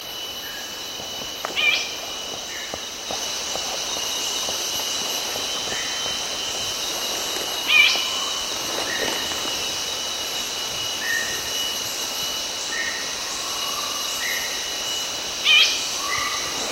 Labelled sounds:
Finsch's Bulbul (Iole finschii)
- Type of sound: call
- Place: Batang Toru, Tapanuli Selatan, North Sumatra, Indonesia
- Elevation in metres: 30
- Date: 2003-06-24 13:55